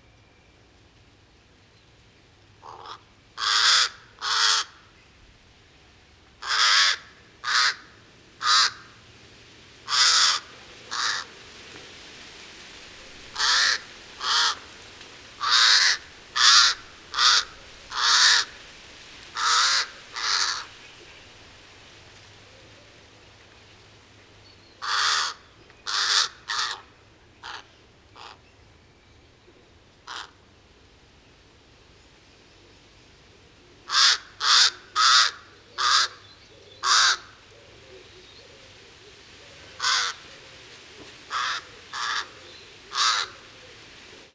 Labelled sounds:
Pied Crow (Corvus albus)
- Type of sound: call